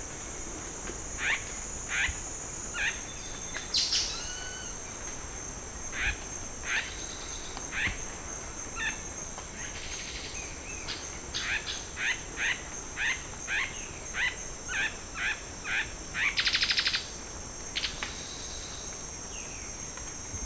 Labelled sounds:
Cinereous Antshrike (Thamnomanes caesius)